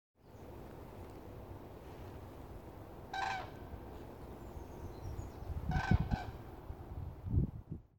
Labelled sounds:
Common Crane (Grus grus)
- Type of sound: flight call
- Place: Skabyer Dorfgraben, Dahme-Spreewald, Brandenburg, Germany
- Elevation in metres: 50
- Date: 2021-11-20 08:30